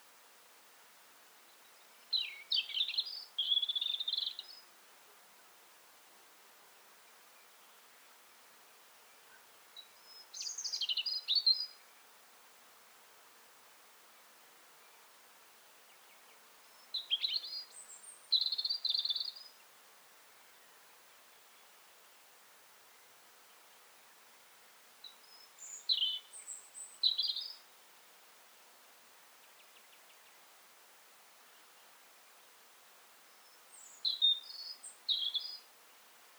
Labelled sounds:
European Robin (Erithacus rubecula)
- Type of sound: song